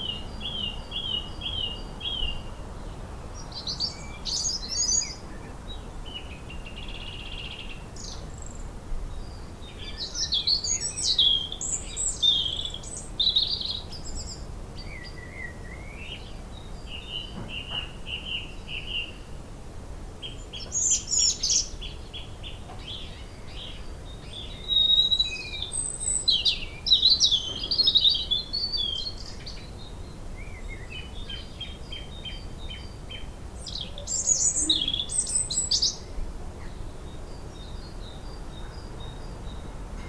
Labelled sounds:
European Robin (Erithacus rubecula)
- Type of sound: song